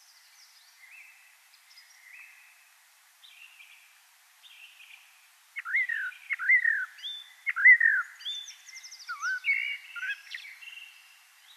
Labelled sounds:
Common Blackbird (Turdus merula)
- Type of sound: song